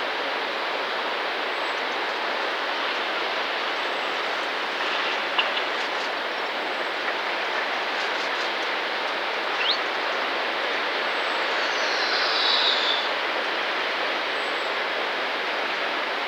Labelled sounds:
Common Rosefinch (Carpodacus erythrinus)
- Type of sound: call